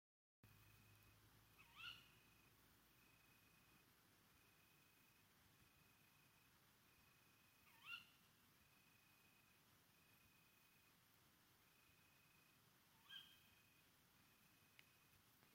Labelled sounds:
Little Owl (Athene noctua)
- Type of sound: call
- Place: Montanino S.P.67 Al Km.3, 000, Provincia di Arezzo, Toscana, Italy
- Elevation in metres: 900
- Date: 2020-09-19 22:30